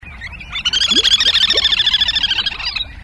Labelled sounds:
Little Grebe (Tachybaptus ruficollis)
- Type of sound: call
- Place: Hoedspruit, South Africa
- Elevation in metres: 523
- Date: 2009-06-14 06:40